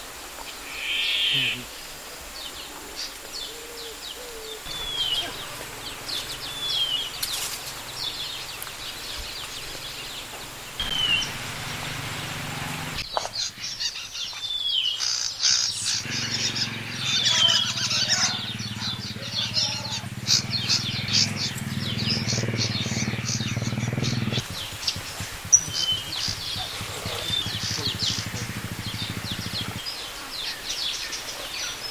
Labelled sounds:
White-tipped Monarch (Symposiachrus everetti)
- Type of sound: call